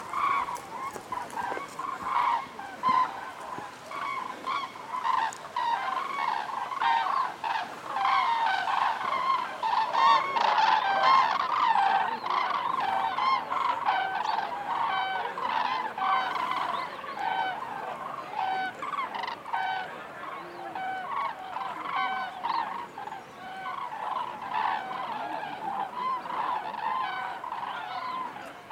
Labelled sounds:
Common Crane (Grus grus)
- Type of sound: flight call
- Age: adult
- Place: Arrondissement de Bayonne (near Sare), Pyrénées-Atlantiques, Nouvelle-Aquitaine, France
- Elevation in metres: 440
- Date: 2020-10-27 13:00
- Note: A flock of 400 ind. ME66+ Mixpre 3, + 6dB